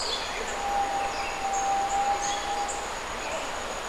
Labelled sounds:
Slaty-breasted Tinamou (Crypturellus boucardi)
- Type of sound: song
- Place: Palenque ruins, Chiapas, Mexico
- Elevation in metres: 50
- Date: 2003-04-08 09:00
- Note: ID certainty 100%. (Archiv. tape 162 side B track 11 seq. A)